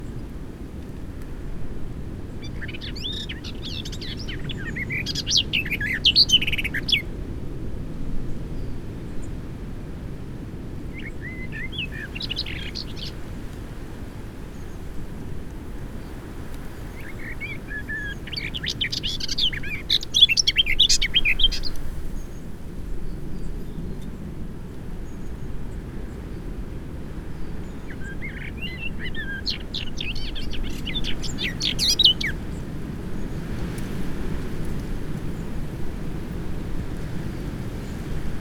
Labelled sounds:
Eurasian Blackcap (Sylvia atricapilla)
- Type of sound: call, song
- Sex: male
- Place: Ryedale District (near West Lutton), North Yorkshire, England, United Kingdom
- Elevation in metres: 100
- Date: 2012-05-04 08:36
- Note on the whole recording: Blackcap soundscape ... not filtered ... parabolic ... very windy